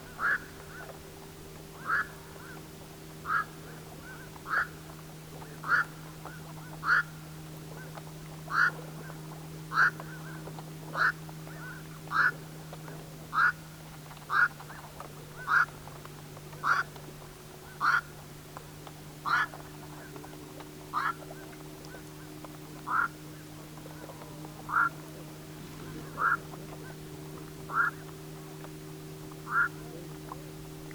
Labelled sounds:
Black-crowned Night Heron (Nycticorax nycticorax)
- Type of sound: nocturnal flight call